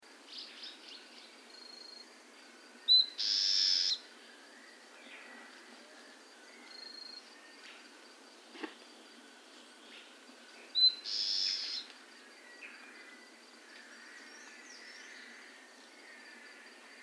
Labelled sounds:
Ochre-rumped Antbird (Drymophila ochropyga)
- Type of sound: song
- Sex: male
- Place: Reserva Biológica do Tinguá, Nova Iguaçu, RJ, Brazil
- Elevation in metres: 900
- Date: 2017-09-08 08:30